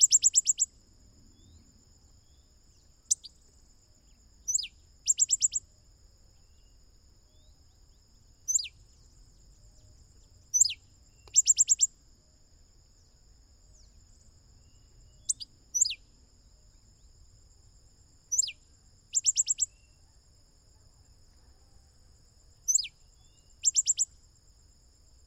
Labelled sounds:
Black-chested Sparrow (Peucaea humeralis)
- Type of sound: song